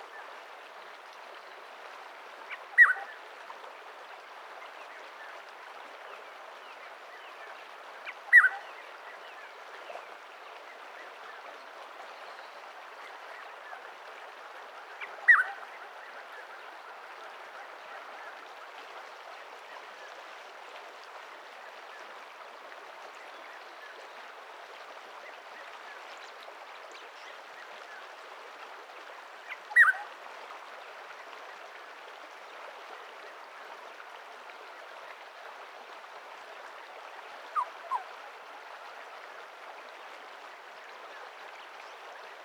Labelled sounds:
Black-headed Oriole (Oriolus larvatus)
- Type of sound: song